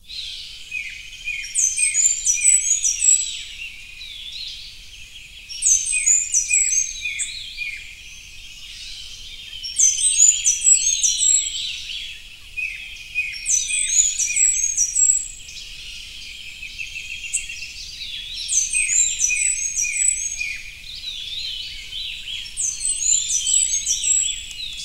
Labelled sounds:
Orange-billed Sparrow (Arremon aurantiirostris)
- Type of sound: song
- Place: Bonampak, Chiapas, Mexico
- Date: 2003-04-11 07:00
- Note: ID certainty 90%. (Archiv. tape 165 side B track 38 seq. A)